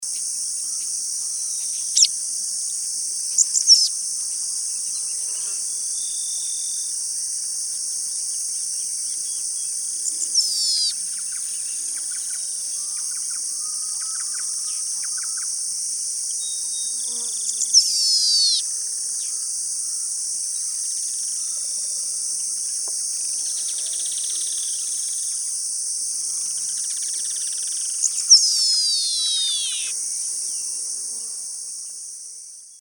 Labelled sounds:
Yellowish Pipit (Anthus lutescens)
- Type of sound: song
- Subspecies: lutescens
- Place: Aquidauana, MS. Fazenda Aguapé, Brazil
- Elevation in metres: 128
- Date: 2004-07-15 07:49
- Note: Poao. Marshland, with some open water, surrounded by low forest. Songs by a bird in a lengthy display flight, c. 50 m above ground